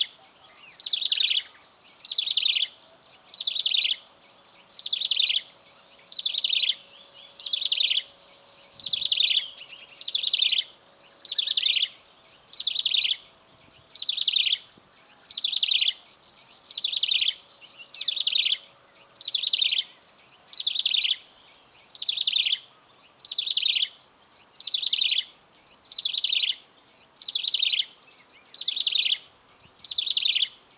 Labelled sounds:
Yellow-bellied Prinia (Prinia flaviventris)
- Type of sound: song